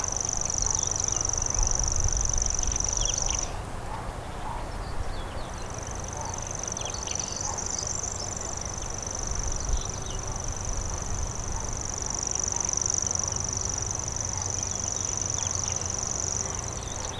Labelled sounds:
Common Grasshopper Warbler (Locustella naevia)
- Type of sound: song
- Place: Gmina Leszno, Grądy village, Powiat warszawski zachodni, Mazowieckie, Poland
- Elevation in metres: 90
- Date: 2021-05-12 09:30